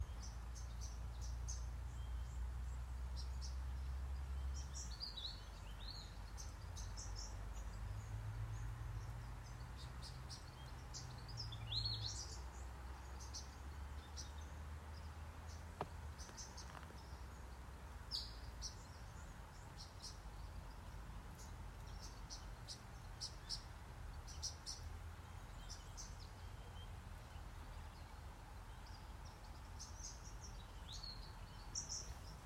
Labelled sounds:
Weebill (Smicrornis brevirostris)
- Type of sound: call, song
- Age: adult
- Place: Eynesbury, Melton City, Victoria, Australia
- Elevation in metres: 110
- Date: 2023-06-11 11:30
- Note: A bird calling from saplings in the forest